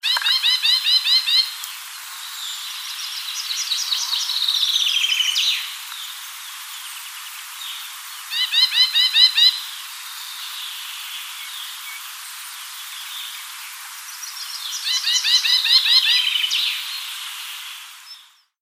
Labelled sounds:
Krüper's Nuthatch (Sitta krueperi)
- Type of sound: call
- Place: Lesbos Prefecture, North Aegean, Egeo, Greece
- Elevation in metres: 30
- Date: 2014-04-27 09:30
- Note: Turkish/Calabrian Pine (Pinus brutia) forest at sea level